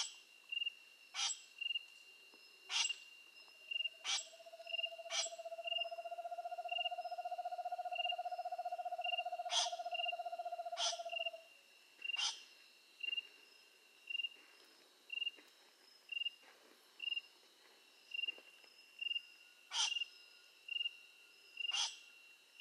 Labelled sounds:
Middle American Screech Owl (Megascops guatemalae)
- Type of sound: call, song
- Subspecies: hastatus
- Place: Panuco Road, Sinaloa, Mexico
- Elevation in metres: 600
- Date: 2019-04-19 05:58